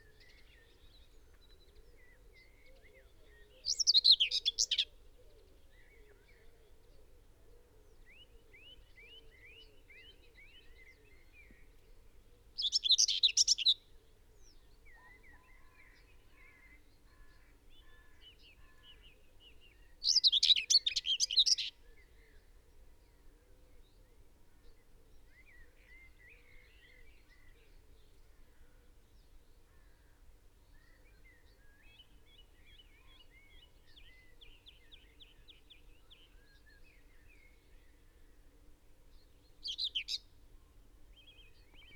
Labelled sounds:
Common Whitethroat (Curruca communis)
- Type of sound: song